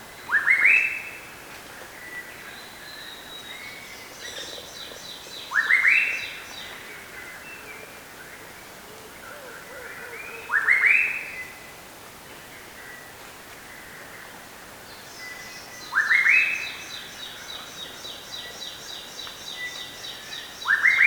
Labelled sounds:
Fülleborn's Boubou (Laniarius fuelleborni)
- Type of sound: call
- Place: Suni camp, Chita Forest, southern Udzungwa Scarp, Tanzania
- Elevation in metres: 1502
- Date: 2019-07-14 07:03